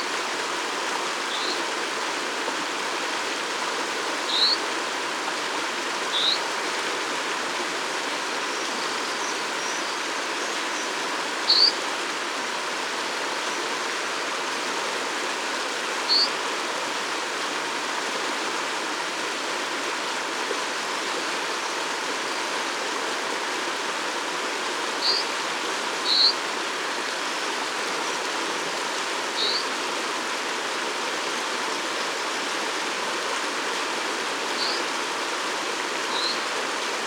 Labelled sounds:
Brown Dipper (Cinclus pallasii)
- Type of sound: call